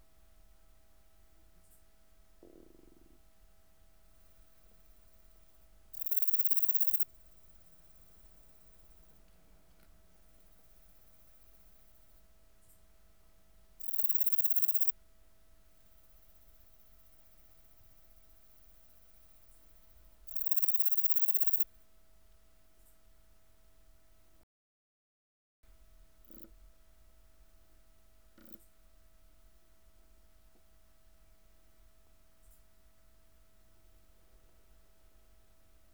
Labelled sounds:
Pyrenean Bush-cricket (Antaxius hispanicus)